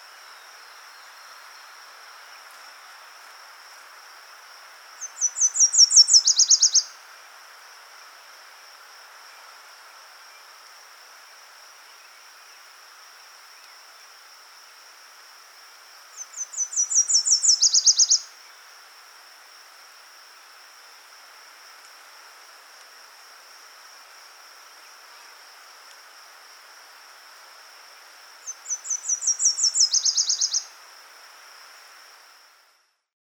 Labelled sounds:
Nashville Warbler (Leiothlypis ruficapilla)
- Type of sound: song